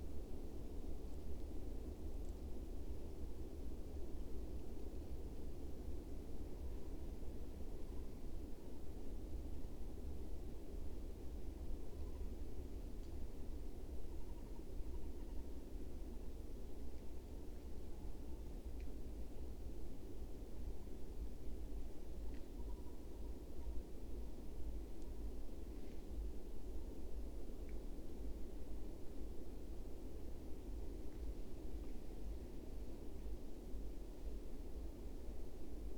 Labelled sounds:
Great Grey Owl (Strix nebulosa)
- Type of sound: song